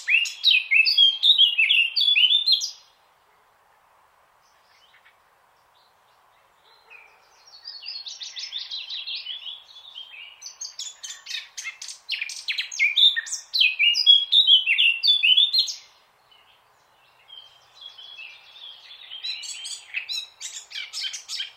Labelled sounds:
Eurasian Blackcap (Sylvia atricapilla)
- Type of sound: song